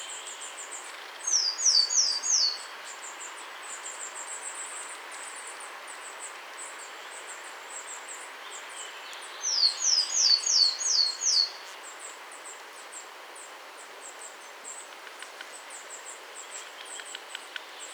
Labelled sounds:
Willow Tit (Poecile montanus)
- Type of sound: alarm call, call
- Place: Prémanon, Jura, Bourgogne Franche-Comté, France
- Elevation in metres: 1200
- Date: 2018-06-27 06:30